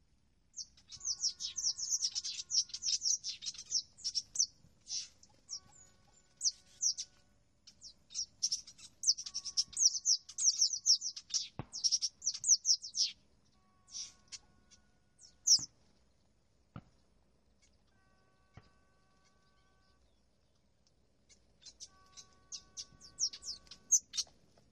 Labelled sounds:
Black-headed Weaver (Ploceus melanocephalus)